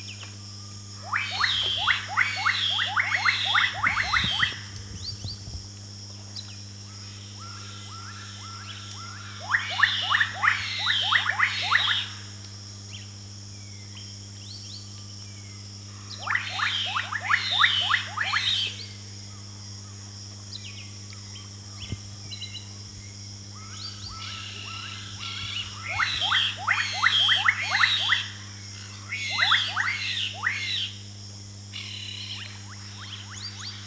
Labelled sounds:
Black-capped Donacobius (Donacobius atricapilla)
- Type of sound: song
- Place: Cocha Cashu Biological Station, Manu National Park, Peru
- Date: 2001-09-30